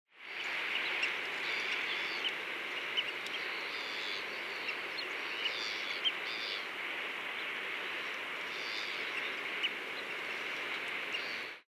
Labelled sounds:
Chestnut-banded Plover (Charadrius pallidus)